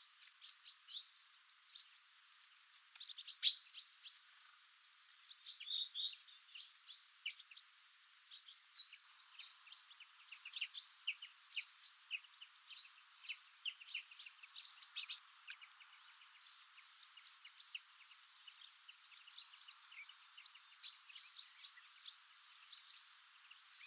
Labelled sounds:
Eurasian Treecreeper (Certhia familiaris)
- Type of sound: call